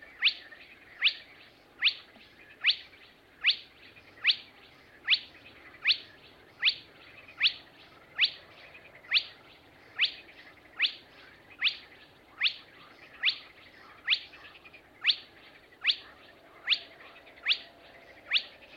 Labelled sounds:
Spotted Crake (Porzana porzana)